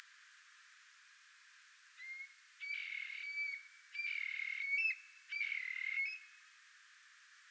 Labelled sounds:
Eurasian Stone-curlew (Burhinus oedicnemus)
- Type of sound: nocturnal flight call
- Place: Osona (near Prats de Lluçanès), Barcelona, Catalunya, Spain
- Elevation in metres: 700
- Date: 2021-04-12 21:47